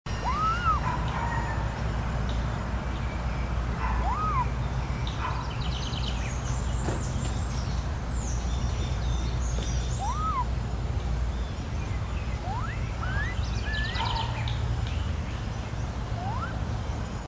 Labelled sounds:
Band-tailed Guan (Penelope argyrotis)
- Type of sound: song
- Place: Gachala, Cundinamarca, Colombia
- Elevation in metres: 2400
- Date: 2013-03-12 05:30